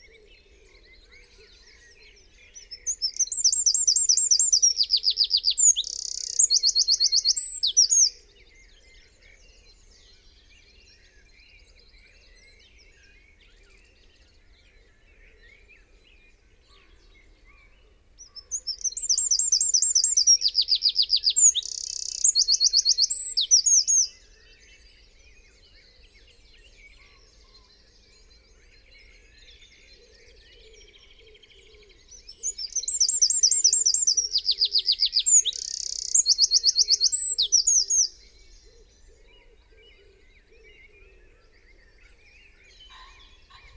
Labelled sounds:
Eurasian Wren (Troglodytes troglodytes)
- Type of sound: song